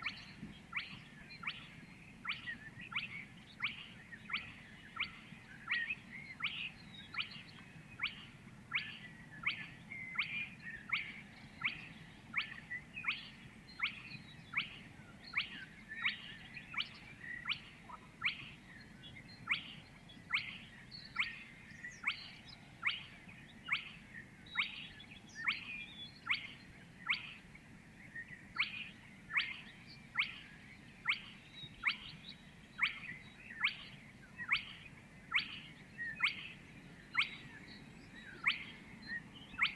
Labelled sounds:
Spotted Crake (Porzana porzana)
- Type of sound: song